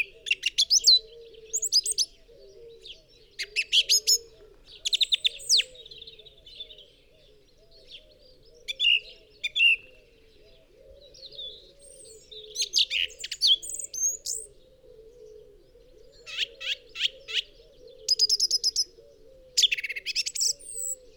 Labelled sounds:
Song Thrush (Turdus philomelos)
- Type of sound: song